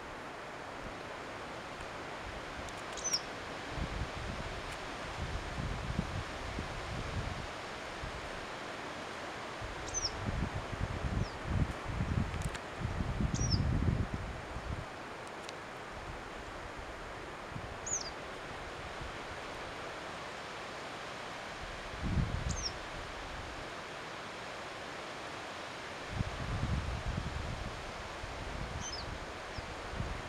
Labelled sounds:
Western Yellow Wagtail (Motacilla flava)
- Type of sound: song